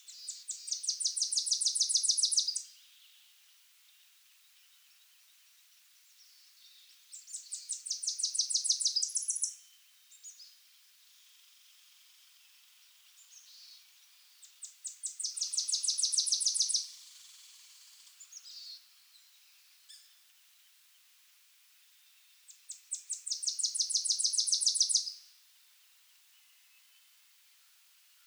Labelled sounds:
Tennessee Warbler (Leiothlypis peregrina)
- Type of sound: song